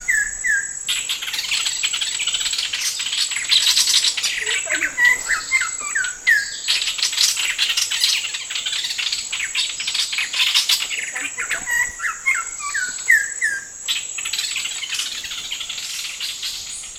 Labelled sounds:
Black-cheeked Ant Tanager (Habia atrimaxillaris)
- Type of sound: call, duet, song
- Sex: female, male
- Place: Dos Brazos, Puntarenas Province, Costa Rica
- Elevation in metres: 100
- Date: 2017-05-10 06:30
- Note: Vocalisations of a territorial pair given from the mid-story of mature forest